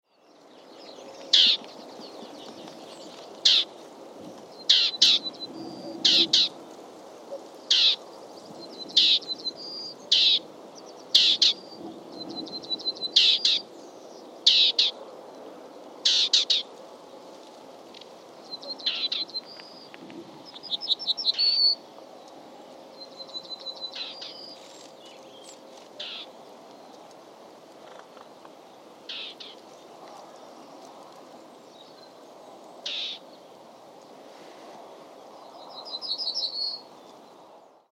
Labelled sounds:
Dartford Warbler (Curruca undata)
- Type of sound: call
- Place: Coto Vello, As Rabadeiras, Forcarei, Galicia, Spain
- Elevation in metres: 700
- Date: 2022-02-28 11:30